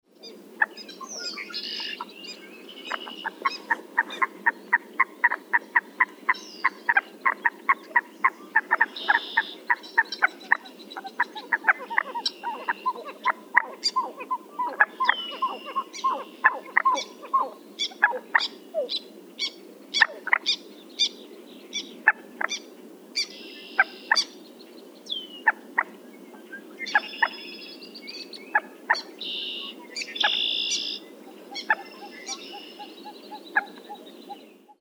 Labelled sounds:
Common Gallinule (Gallinula galeata)
- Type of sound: call
- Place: Baie-du-Febvre, Nicolet-Yamaska, Québec, Canada
- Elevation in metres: 10
- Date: 2016-06-04 05:42
- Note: See XC320519. Habitat: freshwater marsh